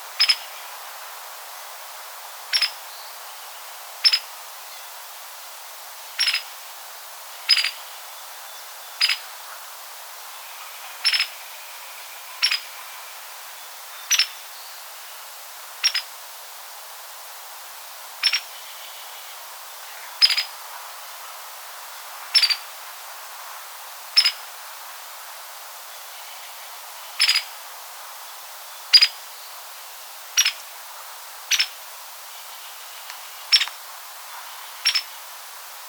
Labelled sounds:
White-headed Woodpecker (Leuconotopicus albolarvatus)
- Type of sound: call